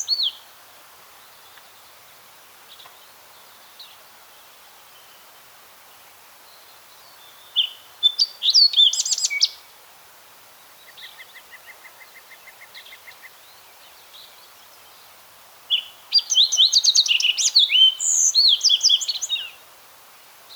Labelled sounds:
Thick-billed Fox Sparrow (Passerella megarhyncha)
- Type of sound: song